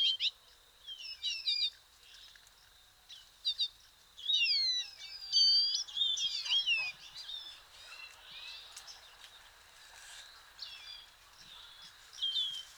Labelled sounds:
Lesser Goldfinch (Spinus psaltria)
- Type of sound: call